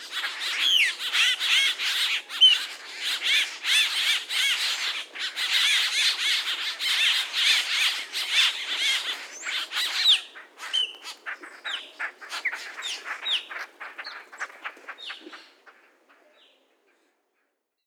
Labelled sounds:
Chopi Blackbird (Gnorimopsar chopi)